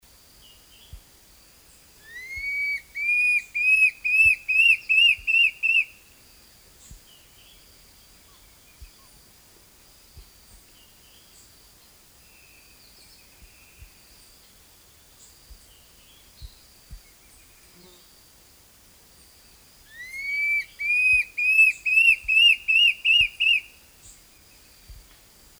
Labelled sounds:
Tufted Antshrike (Mackenziaena severa)
- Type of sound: song
- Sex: male
- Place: Ubatuba, SP. Folha Seca, Brazil
- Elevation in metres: 10
- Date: 1997-05-29 08:29
- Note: secondary growth near humid forest